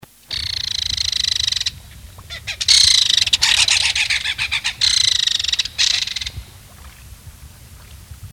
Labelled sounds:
Belted Kingfisher (Megaceryle alcyon)
- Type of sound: chase calls
- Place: British Columbia: Galley Bay, Desolation Sound, Canada
- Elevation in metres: 0
- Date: 2017-08-09 09:13
- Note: From 3 birds in chase, two males and a female